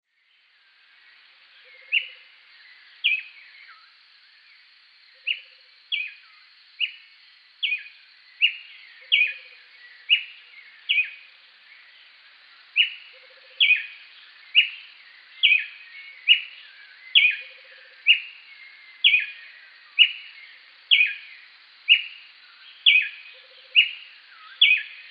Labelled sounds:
Ruby-crowned Tanager (Tachyphonus coronatus)
- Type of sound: song
- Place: Iguazu, Misiones, Argentina